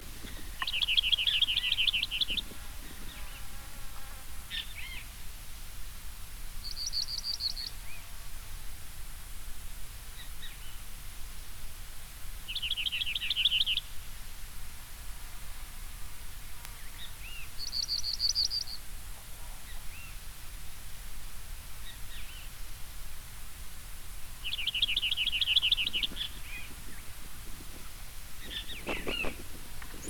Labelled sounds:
Rock Wren (Salpinctes obsoletus)
- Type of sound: song
- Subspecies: neglectus
- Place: Teotitlan, Oaxaca, Mexico
- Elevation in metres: 1500
- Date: 2001-03-21 11:00
- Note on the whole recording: ID certainty 100%. (Archiv. tape 126 side A track 16 seq. A)